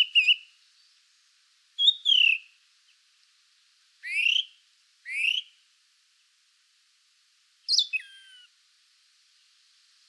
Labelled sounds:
Song Thrush (Turdus philomelos)
- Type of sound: song